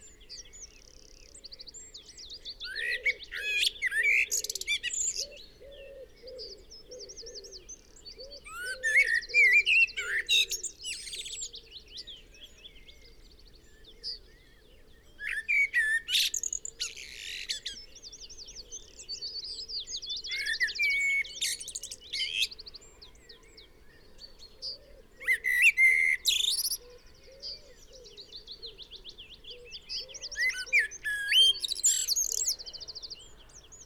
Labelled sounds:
Common Blackbird (Turdus merula)
- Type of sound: song